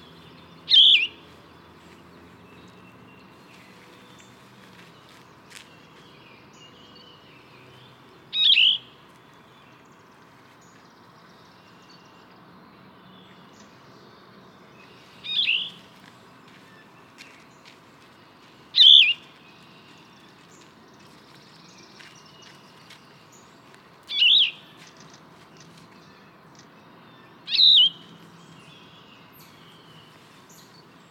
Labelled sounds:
Yellow-throated Vireo (Vireo flavifrons)
- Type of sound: song